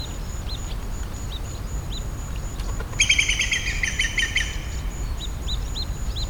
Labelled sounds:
European Green Woodpecker (Picus viridis)
- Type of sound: alarm call, call
- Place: Mata Nacional das Dunas de Vila Real de Santo António (near Vila Real de Santo António), Vila Real de Santo António, Faro, Portugal
- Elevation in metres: 0
- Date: 2019-06-28 11:39